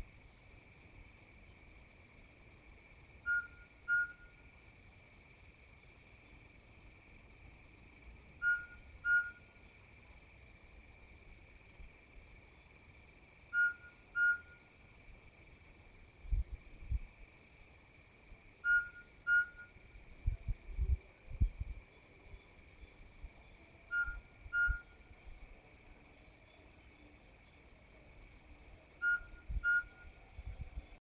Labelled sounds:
Mountain Scops Owl (Otus spilocephalus)